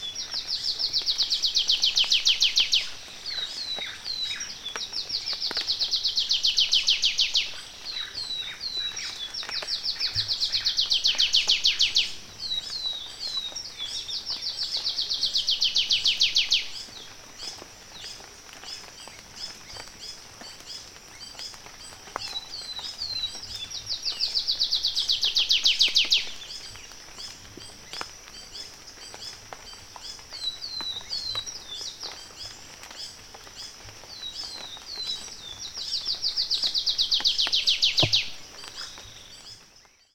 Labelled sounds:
Buff-rumped Warbler (Myiothlypis fulvicauda)
- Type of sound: song